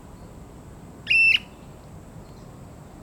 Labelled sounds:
Narrow-billed Woodcreeper (Lepidocolaptes angustirostris)
- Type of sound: call
- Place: Victoria, Entre Ríos, Argentina
- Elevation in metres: 10
- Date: 2017-10-16 12:00